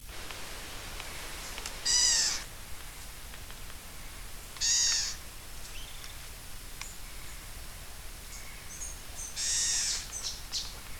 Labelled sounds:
Rufous-tailed Antbird (Drymophila genei)
- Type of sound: call
- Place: Algulhas Negras road, Rio de Janeiro, Brazil
- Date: 2004-07-31 06:00
- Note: ID certainty 100%. (Archiv. tape 328 side A track 44 seq. B)